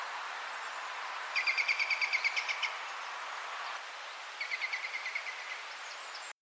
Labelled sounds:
European Green Woodpecker (Picus viridis)
- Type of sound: song
- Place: Ristolas, Hautes-Alpes, Provence-Alpes-Côte d'Azur, France
- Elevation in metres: 1700
- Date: 2020-08-10 07:00
- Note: In the larches, on the edge of the forest